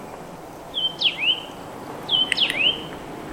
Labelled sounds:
White-naped Monarch (Carterornis pileatus)
- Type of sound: song
- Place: Weda, Central Halmahera, North Maluku, Indonesia
- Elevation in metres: 80
- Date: 2015-10-26 08:00